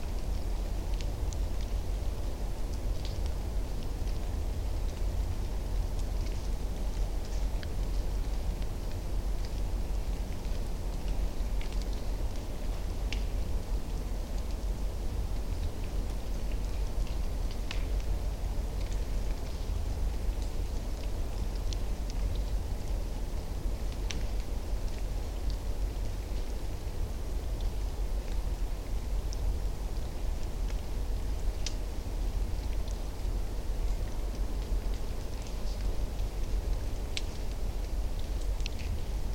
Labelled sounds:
Ural Owl (Strix uralensis)
- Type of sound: song